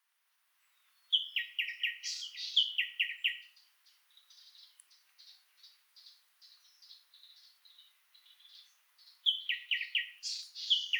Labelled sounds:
Pin-striped Tit-Babbler (Mixornis gularis)
- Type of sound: song
- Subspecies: lutescens
- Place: Hillside Lodge, Ban Xiang, Luang Prabang, Laos
- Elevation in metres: 550
- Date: 2020-12-29 07:15